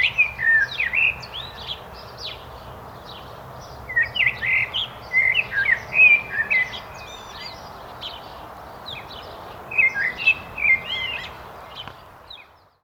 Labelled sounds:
Common Blackbird (Turdus merula)
- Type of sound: song